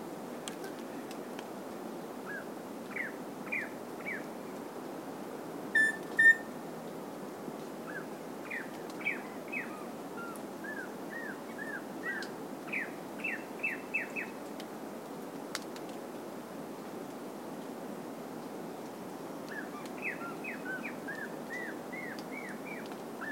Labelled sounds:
Rufous-breasted Antthrush (Formicarius rufipectus)
- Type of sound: song